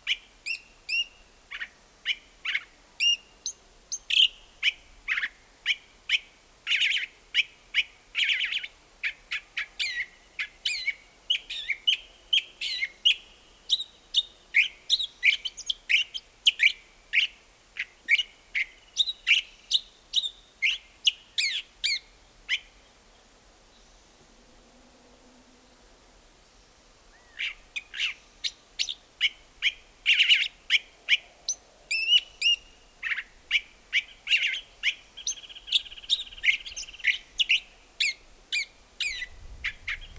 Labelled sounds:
California Thrasher (Toxostoma redivivum)
- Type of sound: song